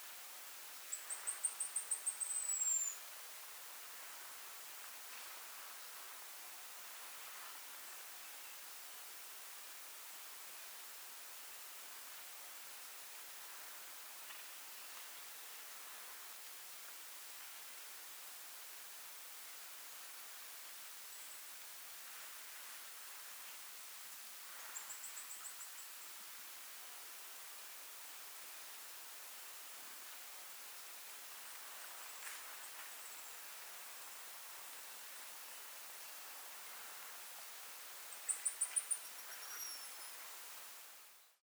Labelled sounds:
Green-and-black Fruiteater (Pipreola riefferii)